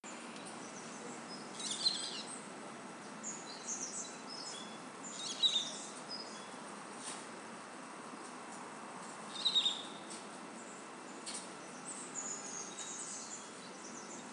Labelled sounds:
Boat-billed Flycatcher (Megarynchus pitangua)
- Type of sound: call
- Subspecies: pitangua
- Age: adult
- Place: Residencias Ducal, boulevard Raul Leoni, urbanizacion Caurimare, municipio Baruta, Caracas, Miranda, Venezuela
- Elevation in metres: 900
- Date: 2020-01-13 15:33
- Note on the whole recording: At the beginning of the record, a song with calls together. ; Melopsittacus undulatus captive, saying 'what do you want in Spanish / Melopsittacus undulatus cautivo, diciendo 'que quiere' en español